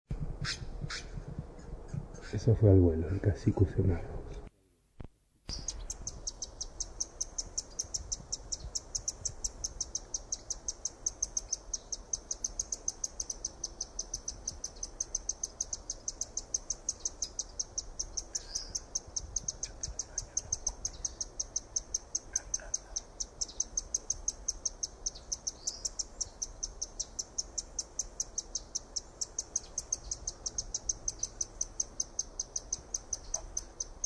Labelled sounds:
Violet-capped Woodnymph (Thalurania glaucopis)
- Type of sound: song
- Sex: male
- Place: Itatiaia NP, RJ, Brazil
- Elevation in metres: 1600
- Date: 2000-07-20 07:30
- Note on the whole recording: Songs of a perched male hummingbird. Near a pousada with a small garden where I was staying